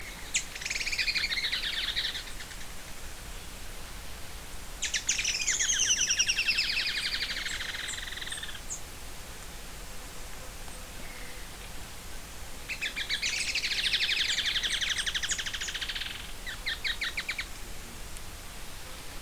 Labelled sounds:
Parker's Spinetail (Cranioleuca vulpecula)
- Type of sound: song
- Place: La Selva lodge, Napo, Ecuador
- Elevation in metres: 200
- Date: 1992-12-25
- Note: ID certainty 100%. (Archiv. tape 32 side B track 13 seq. A)